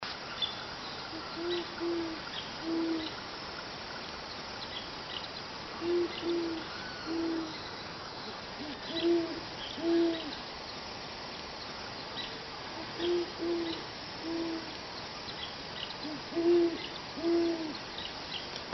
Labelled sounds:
Great Horned Owl (Bubo virginianus)
- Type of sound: song
- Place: rio javaés e arredores, Lagoa da Confusão, Tocantins, Brazil
- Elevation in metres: 180
- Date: 2017-07-09 18:00
- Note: A couple with nest